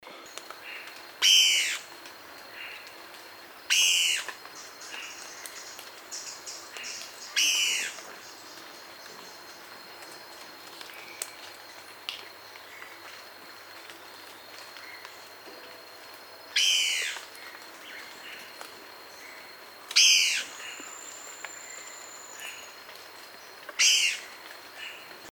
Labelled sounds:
Tufted Antshrike (Mackenziaena severa)
- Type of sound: call
- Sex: female
- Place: Parque Estadual Intervales. Barra Grande, Brazil
- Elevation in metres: 900
- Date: 2004-04-06 07:27